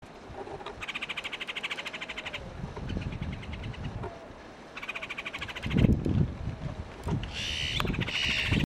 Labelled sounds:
Hoffmann's Woodpecker (Melanerpes hoffmannii)
- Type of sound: alarm call
- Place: Cerro Chinchayote, San Francisco, Choluteca, Honduras
- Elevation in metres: 1100
- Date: 2015-03-15 17:30